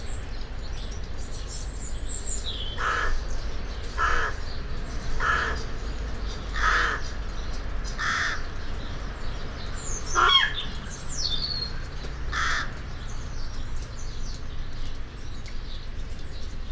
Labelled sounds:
Rook (Corvus frugilegus)
- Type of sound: call
- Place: Ireland (near Cobh), Cork, County Cork, Ireland
- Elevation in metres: 30
- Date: 2021-01-31 12:00